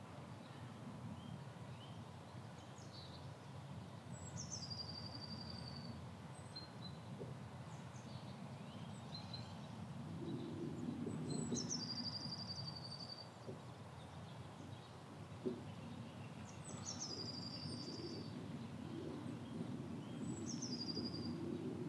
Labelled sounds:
Eurasian Blue Tit (Cyanistes caeruleus)
- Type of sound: song